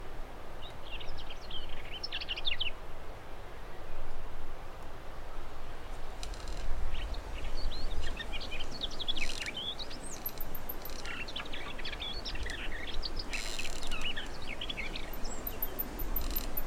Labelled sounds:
Lesser Whitethroat (Curruca curruca)
- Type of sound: song, subsong
- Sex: male
- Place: Gmina Jaśliska, krośnieński, Województwo podkarpackie, Poland
- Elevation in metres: 600
- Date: 2018-05-05 17:30